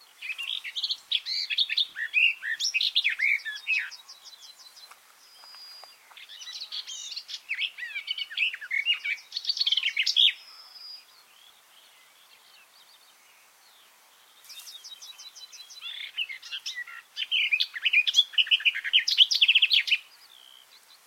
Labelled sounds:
Garden Warbler (Sylvia borin)
- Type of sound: song